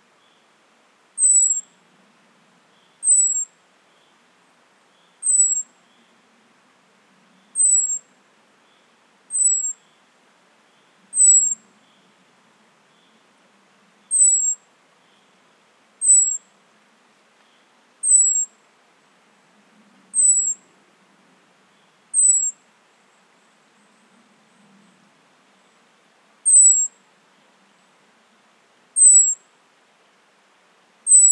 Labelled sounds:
European Robin (Erithacus rubecula)
- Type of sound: alarm call